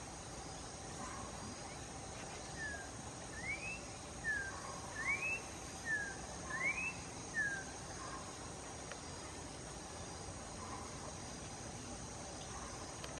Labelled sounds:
Orange-backed Troupial (Icterus croconotus)
- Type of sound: song
- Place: V/Rumiyaco Mocoa, Putumayo, Colombia
- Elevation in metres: 650
- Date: 2015-06-10 10:30